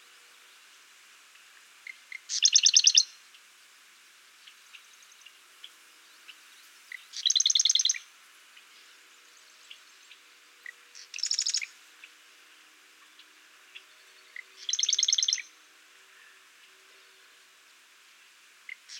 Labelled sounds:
Marsh Wren (Cistothorus palustris)
- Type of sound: song